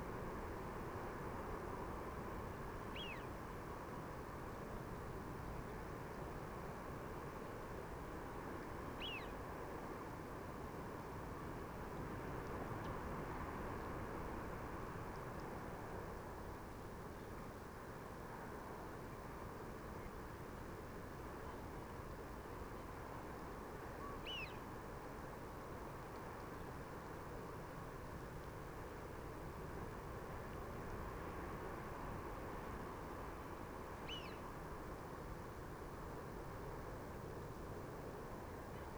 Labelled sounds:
Eurasian Wigeon (Mareca penelope)
- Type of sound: call